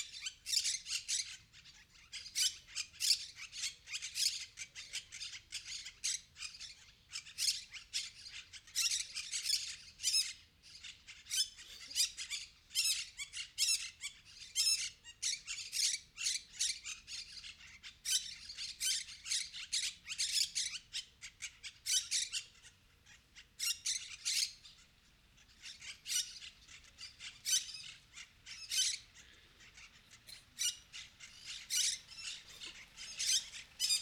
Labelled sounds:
Monk Parakeet (Myiopsitta monachus)
- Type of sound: call